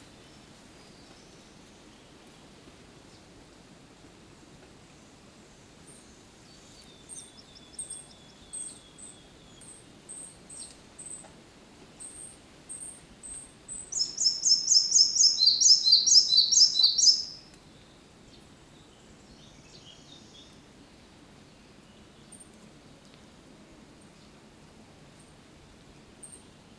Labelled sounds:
Red-breasted Flycatcher (Ficedula parva)
- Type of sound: song